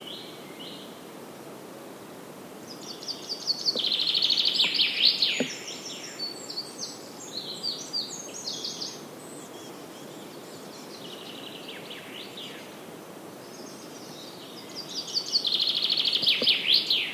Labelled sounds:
Common Chaffinch (Fringilla coelebs)
- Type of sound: song
- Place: Siebentischwald, Augsburg, Bavarian Swabia, Bavaria, Germany
- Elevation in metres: 500
- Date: 2014-05-26 10:30